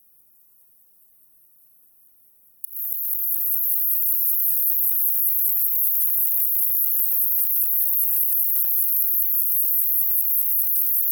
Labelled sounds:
Fat-bellied Saddle Bush-cricket (Pycnogaster jugicola)
- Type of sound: calling song